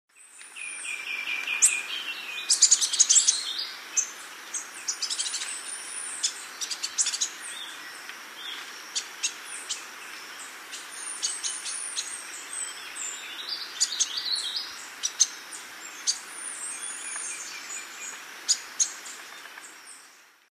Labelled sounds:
Metallic-green Tanager (Tangara labradorides)
- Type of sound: call
- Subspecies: labradorides
- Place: Carchi: Chilma Alto, Ecuador
- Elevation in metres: 1935
- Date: 2002-02-05 07:50